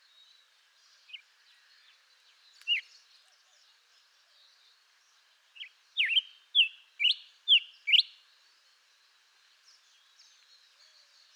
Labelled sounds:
Hepatic Tanager (Piranga hepatica)
- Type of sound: subsong